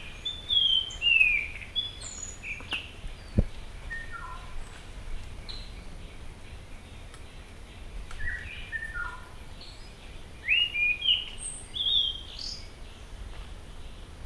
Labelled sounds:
Abyssinian Ground Thrush (Geokichla piaggiae)
- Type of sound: song